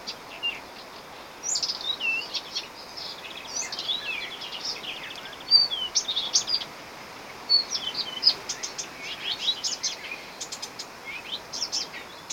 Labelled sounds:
Blyth's Reed Warbler (Acrocephalus dumetorum)
- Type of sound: song